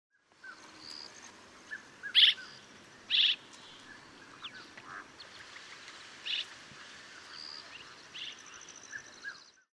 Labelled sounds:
Greater Striped Swallow (Cecropis cucullata)
- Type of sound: call
- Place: Ladysmith area, Kwazulu-Natal, South Africa
- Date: 2014-10-26 17:00